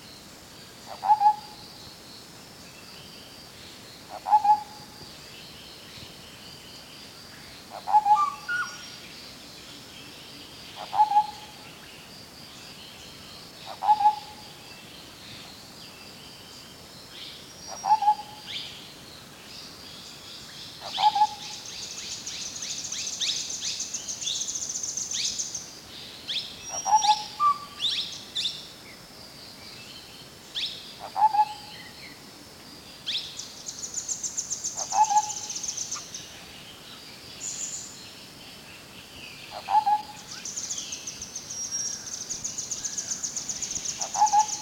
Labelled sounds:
Indian Scimitar Babbler (Pomatorhinus horsfieldii)